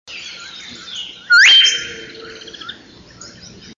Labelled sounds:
Pale-browed Tinamou (Crypturellus transfasciatus)
- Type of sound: call
- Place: Parque Nacional Cerros de Amotape - Tumbes, Peru
- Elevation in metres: 300
- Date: 2007-01-02 6:00